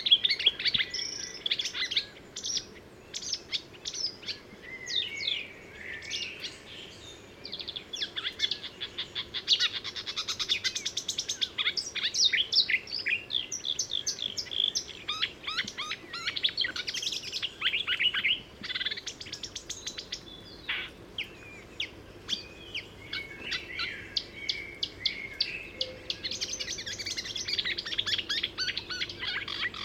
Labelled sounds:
Marsh Warbler (Acrocephalus palustris)
- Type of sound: song